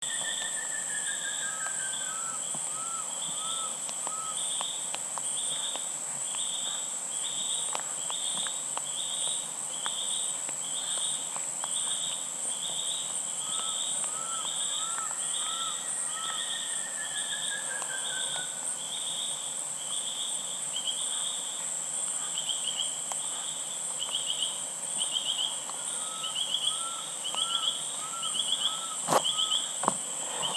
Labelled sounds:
Fasciated Antshrike (Cymbilaimus lineatus)
- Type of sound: song
- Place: Cujubim, Rondônia, Brazil
- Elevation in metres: 110
- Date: 2014-11-06 06:00
- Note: FCF1146 - Fonoteca Casa da Floresta